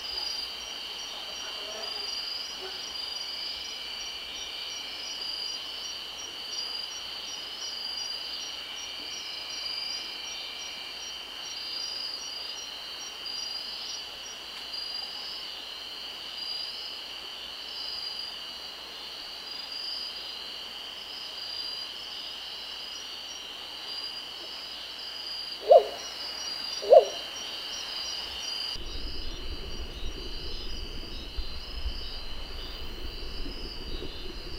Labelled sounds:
Mottled Owl (Strix virgata)
- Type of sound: call